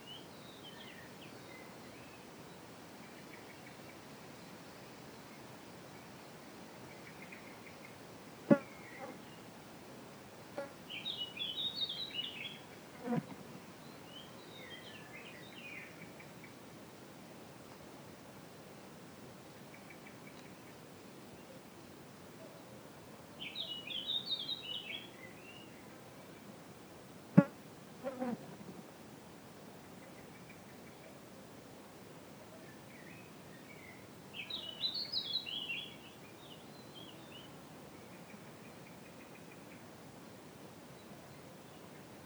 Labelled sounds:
Eurasian Blackcap (Sylvia atricapilla)